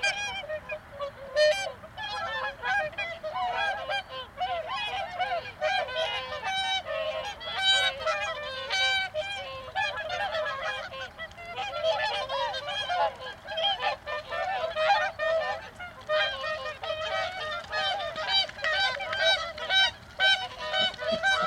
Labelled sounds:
Whooper Swan (Cygnus cygnus)